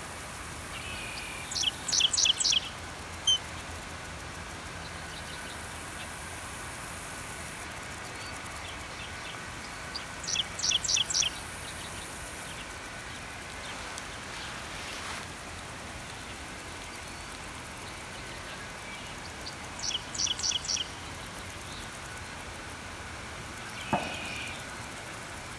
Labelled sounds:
Dickcissel (Spiza americana)
- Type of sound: song